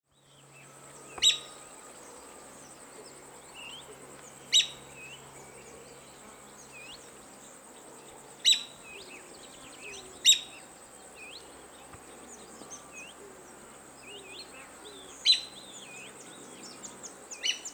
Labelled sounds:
Crowned Hornbill (Lophoceros alboterminatus)
- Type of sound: call
- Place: Uasin Gishu County, Kenya
- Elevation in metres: 2200
- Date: 2018-11-10 09:40